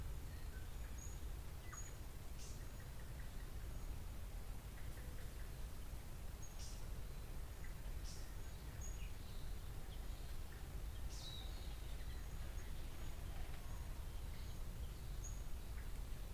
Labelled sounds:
Stitchbird (Notiomystis cincta)
- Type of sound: call
- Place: Rotokare Scenic Reserve (near Rawhitiroa), South Taranaki District, Taranaki, New Zealand
- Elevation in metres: 190
- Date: 2017-05-02 16:30